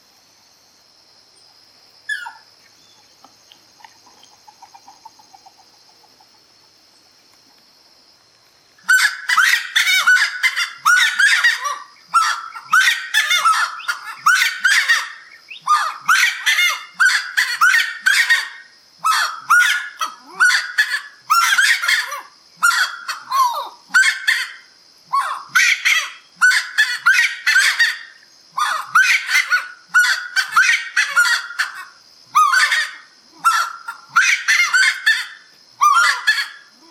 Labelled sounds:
Giant Wood Rail (Aramides ypecaha)